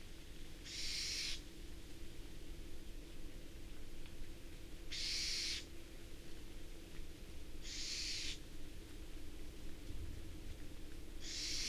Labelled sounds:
Little Owl (Athene noctua)
- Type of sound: call